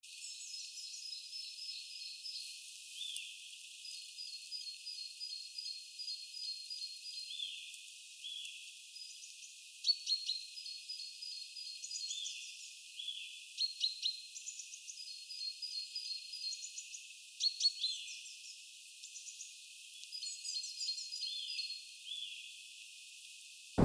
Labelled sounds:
Great Tit (Parus major)
- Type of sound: song
- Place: Cheboksary, gorod Cheboksary, Республика Чувашская - Чувашия, Russian Federation
- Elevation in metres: 190
- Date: 2014-03-22 12:30